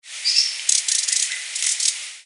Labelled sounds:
White-bearded Manakin (Manacus manacus)
- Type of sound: song
- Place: PN Iguazu-Macuco, Misiones, Argentina
- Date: 1998-08-08